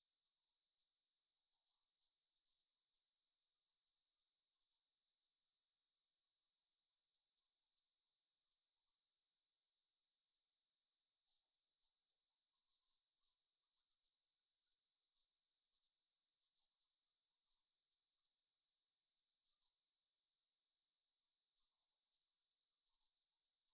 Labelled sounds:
Goldcrest (Regulus regulus)
- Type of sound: call